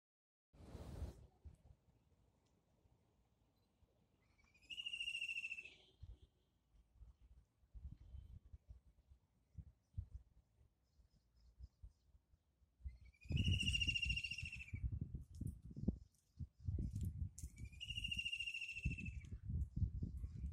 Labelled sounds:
White-throated Kingfisher (Halcyon smyrnensis)
- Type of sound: song
- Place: Jaipur, Jaipur, Rajasthan, India
- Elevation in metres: 400
- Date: 2017-06-24 07:30
- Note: A lone bird on a power line calling